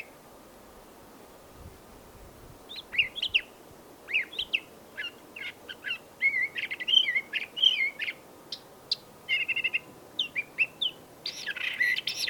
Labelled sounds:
Crissal Thrasher (Toxostoma crissale)
- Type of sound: song